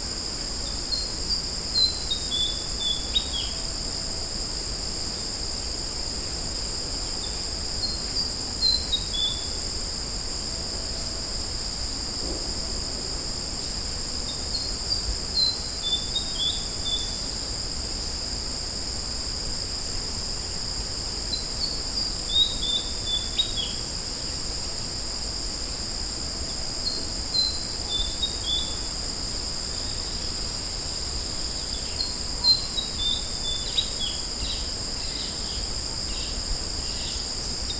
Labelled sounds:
White-throated Fantail (Rhipidura albicollis)
- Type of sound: song